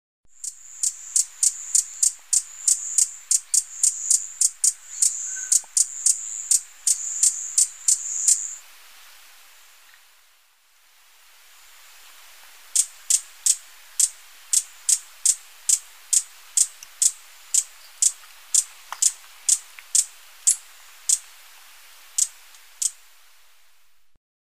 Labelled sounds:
Speckled Hummingbird (Adelomyia melanogenys)
- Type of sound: alarm call, alarm calls
- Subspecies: maculata
- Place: Pichincha: Tandayapa ridge 3 km SSW Tandayapa, Ecuador
- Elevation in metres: 2300